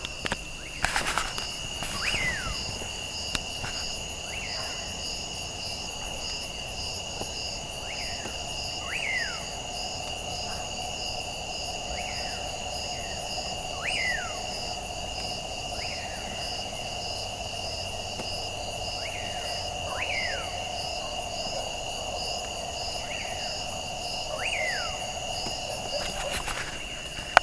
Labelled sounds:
Pauraque (Nyctidromus albicollis)
- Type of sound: song
- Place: Cerro Lodge, Tarcoles, Puntarenas, Costa Rica
- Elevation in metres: 20
- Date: 2020-03-01 19:30